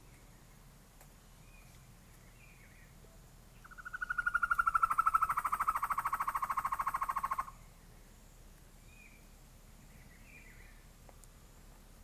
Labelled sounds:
Masked Antpitta (Hylopezus auricularis)
- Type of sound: song
- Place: Puerto Hamburgo, Riberalta, Beni, Bolivia
- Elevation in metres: 155
- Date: 2011-09-14 16:54
- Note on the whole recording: Individual #2. After playback. Distance to mic. 6m, seen